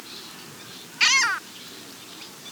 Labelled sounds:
Mediterranean Gull (Ichthyaetus melanocephalus)
- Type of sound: flight call, nocturnal flight call
- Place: Saint-Joachim, Loire-Atlantique, Pays de la Loire, France
- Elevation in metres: 0
- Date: 2019-06-09 00:30